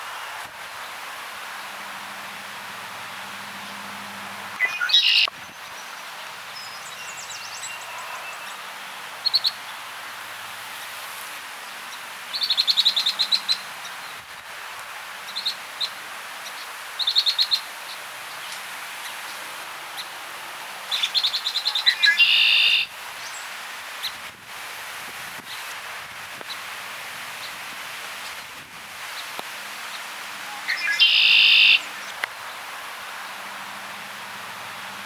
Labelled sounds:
Red-winged Blackbird (Agelaius phoeniceus)
- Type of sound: call
- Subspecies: phoeniceus
- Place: Cape Cod (near Barnstable), Barnstable County, Massachusetts, United States
- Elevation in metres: 0
- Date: 2019-06-16 13:30